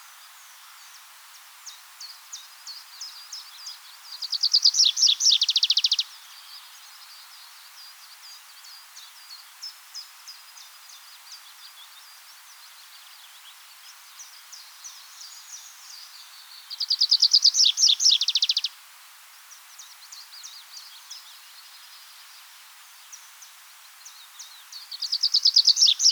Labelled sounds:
Tree Pipit (Anthus trivialis)
- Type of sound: song
- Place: Haspelmoor, Oberbayern, Bayern, Germany
- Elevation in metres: 550
- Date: 2018-04-17 08:30